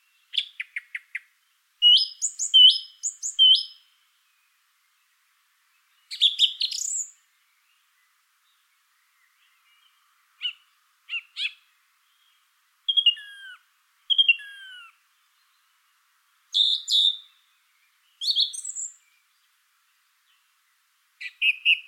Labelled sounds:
Song Thrush (Turdus philomelos)
- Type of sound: song